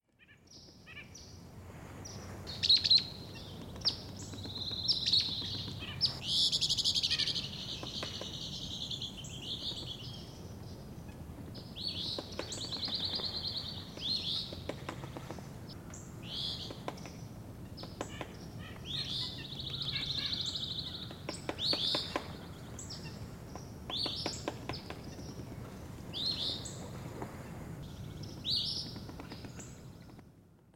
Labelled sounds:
Eastern Phoebe (Sayornis phoebe)
- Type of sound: call, unusual rhythm to part of the call
- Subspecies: monotypic
- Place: Skidaway Island, Chatham County, GA USA, United States
- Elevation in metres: 2
- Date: 2017-01-15 11:30
- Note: The phoebe was low in brush near the edge of a tidal river. It is a fairly common wintering species in this location. The recording was made with a Sound Devices 722 and a Sennheiser ME67 shotgun microphone. There is an unusual twist to the call which is rare to my ears. It occurs shortly after the first and loudest vocalization The recording itself was boosted about 10dB gain and some human interference was eliminated as well as some more of the nuthatch calls to avoid confusion. Consequently the intervals between vocalizations has been altered in spots